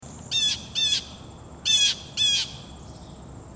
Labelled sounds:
Blue Jay (Cyanocitta cristata)
- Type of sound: call
- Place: Fort Collins, Larimer County, Colorado, United States
- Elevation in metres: 1500
- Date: 2016-08-13 08:33